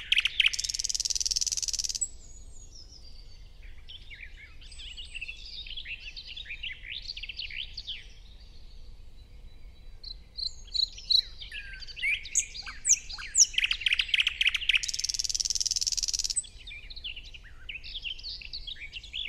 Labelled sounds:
Thrush Nightingale (Luscinia luscinia)
- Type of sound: song